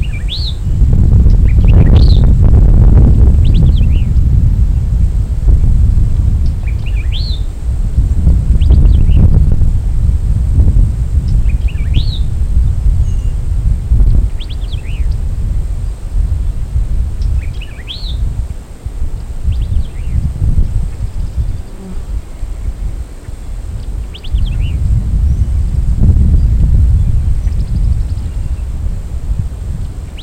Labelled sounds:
White-eyed Vireo (Vireo griseus)
- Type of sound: song